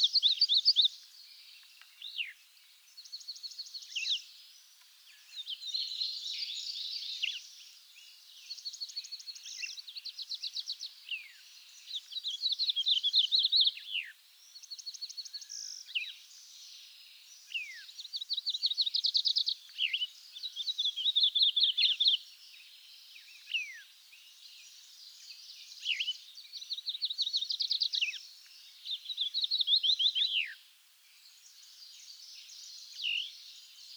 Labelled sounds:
Painted Whitestart (Myioborus pictus)